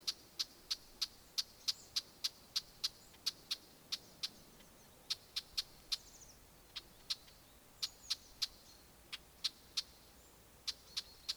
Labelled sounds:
Red-backed Shrike (Lanius collurio)
- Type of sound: alarm call
- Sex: female
- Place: Neretas pagasts, Nereta Municipality, Latvia
- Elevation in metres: 100
- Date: 2017-08-13 07:47